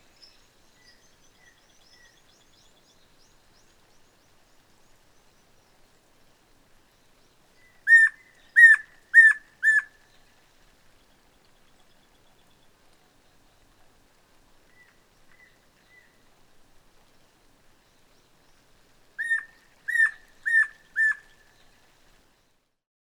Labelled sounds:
Red-and-white Antpitta (Grallaria erythroleuca)
- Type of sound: song